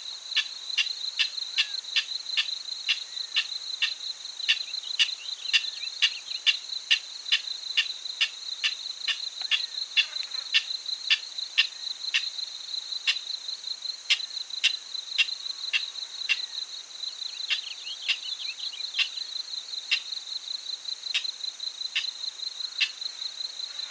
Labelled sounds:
Ridgway's Rail (Rallus obsoletus)
- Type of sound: call